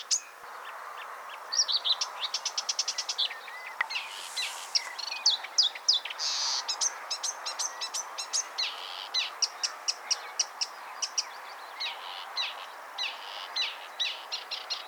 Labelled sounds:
Marsh Warbler (Acrocephalus palustris)
- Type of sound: song